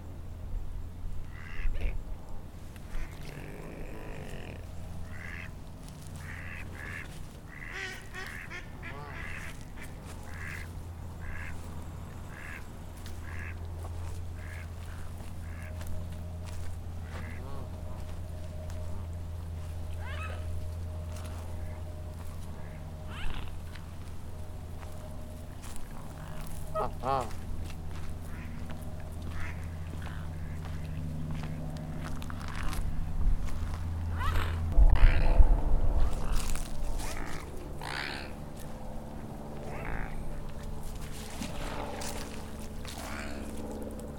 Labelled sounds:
Mute Swan (Cygnus olor)
- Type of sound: call